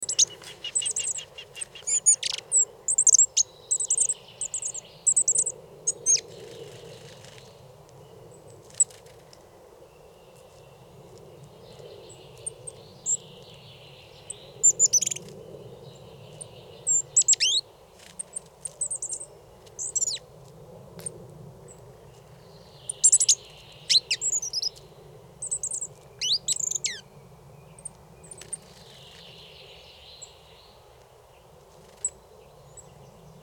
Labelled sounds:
Goldcrest (Regulus regulus)
- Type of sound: call, song
- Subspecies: regulus
- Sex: male
- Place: Forêt Domaniale des Trois Pignons (near Arbonne-la-Forêt), Seine-et-Marne, Île-de-France, France
- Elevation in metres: 70
- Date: 2016-03-22 10:30
- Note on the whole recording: Subsong with mimicries. Also few calls